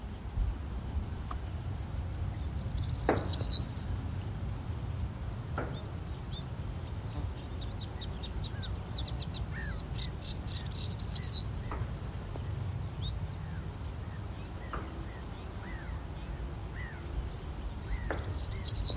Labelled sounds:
Corn Bunting (Emberiza calandra)
- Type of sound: song
- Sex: male
- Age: adult
- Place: Elmley National Nature Reserve, United Kingdom
- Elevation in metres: 10
- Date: 2022-07-10 11:00
- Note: this bird was seen and recorded from the car en-route from the entry of the farm to the main car park. it was perched on a small bush and I was only about 30 feet away. open grassland, sedge and reedbed close by with fences and shrubs to sing from as posts